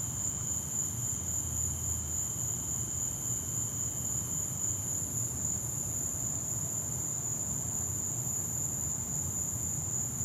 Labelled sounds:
Great Horned Owl (Bubo virginianus)
- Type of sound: song